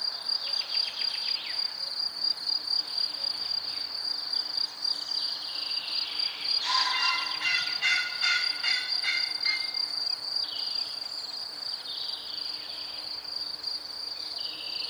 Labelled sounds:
Common Pheasant (Phasianus colchicus)
- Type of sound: song